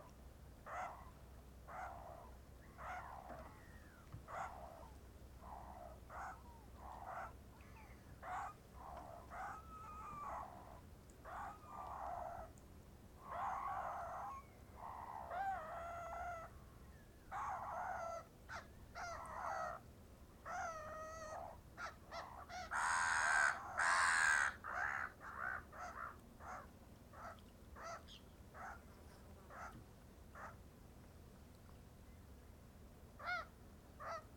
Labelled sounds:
Black-headed Gull (Chroicocephalus ridibundus)
- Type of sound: call